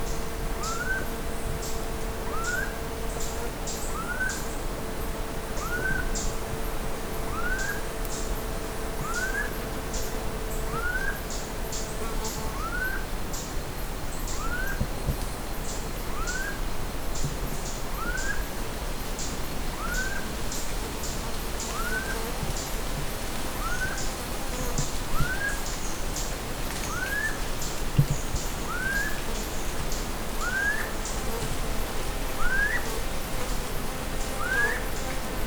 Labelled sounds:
White-faced Nunbird (Hapaloptila castanea)
- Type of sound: song
- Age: adult
- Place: Cali, Valle del Cauca, Colombia
- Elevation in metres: 2200
- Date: 2019-01-03 10:30